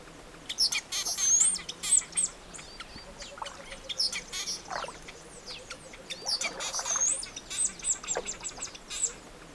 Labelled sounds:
Kilombero Weaver (Ploceus burnieri)
- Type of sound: song
- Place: Kilombero river (sailing on the river), near Ifakara bridge, Ulanga, Morogoro Region, Tanzania
- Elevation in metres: 245
- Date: 2019-06-29 12:40